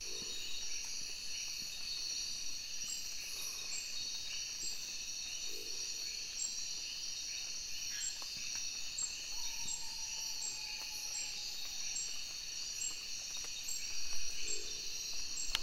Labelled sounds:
Crested Owl (Lophostrix cristata)
- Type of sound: song
- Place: Ocaya, Orellana, Ecuador
- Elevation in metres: 220
- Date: 2014-07-26 05:30
- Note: Bosque estacionalmente inundado. At the end of the recording, after Lophostrix cristata there is a song like a laughing bird. I have no idea about its ID